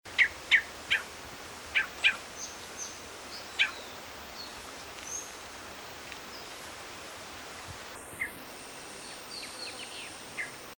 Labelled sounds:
Yellow-tailed Oriole (Icterus mesomelas)
- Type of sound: call
- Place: Cockscomb Basin Jaguar Preserve, Dangriga Prov., Belize
- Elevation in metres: 70
- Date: 1994-03-14
- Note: Natural calls from pair